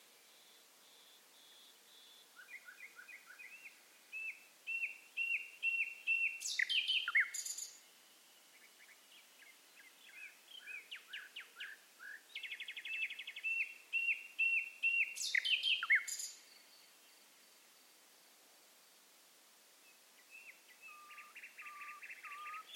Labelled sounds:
Common Nightingale (Luscinia megarhynchos)
- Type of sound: song